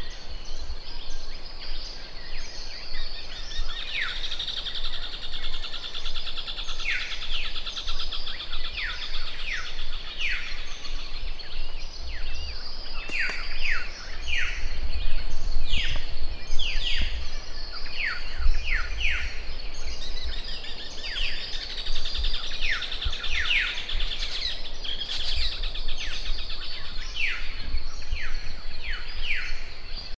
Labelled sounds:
Forest Kingfisher (Todiramphus macleayii)
- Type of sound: call